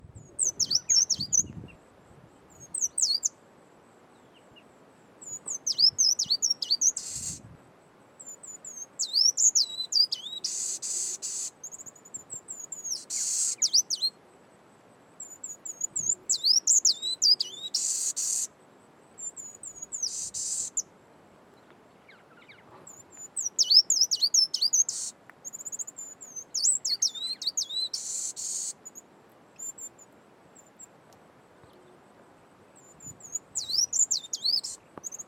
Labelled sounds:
Fairy Flycatcher (Stenostira scita)
- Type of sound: song
- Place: Aberdeen Plain, Western District, Eastern Cape, South Africa
- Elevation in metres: 460
- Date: 2019-10-05 08:00
- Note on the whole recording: Bird singing and foraging in trees in a drainage line in the very dry drought-stricken southern Karoo